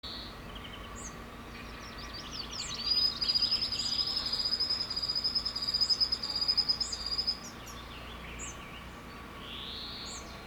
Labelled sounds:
Common Sandpiper (Actitis hypoleucos)
- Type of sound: flight call
- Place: Krasnoarmeysky District, Chuvashia, Russian Federation
- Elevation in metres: 110
- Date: 2020-05-06 06:00